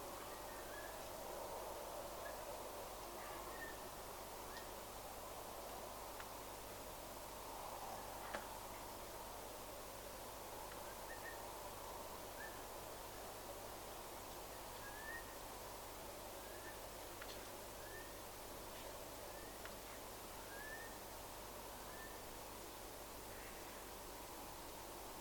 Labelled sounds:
Eurasian Curlew (Numenius arquata)
- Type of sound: nocturnal flight call